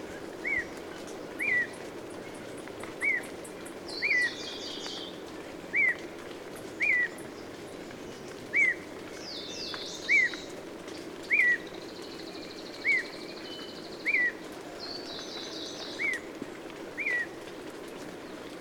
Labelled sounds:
Smoky Bush Tyrant (Myiotheretes fumigatus)
- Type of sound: dawn song